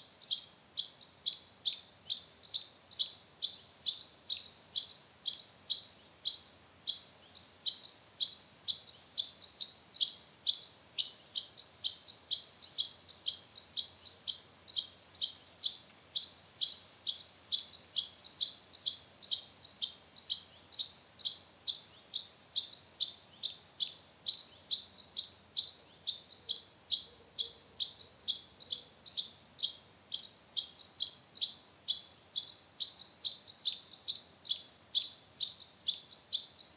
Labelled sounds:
European Pied Flycatcher (Ficedula hypoleuca)
- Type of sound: alarm call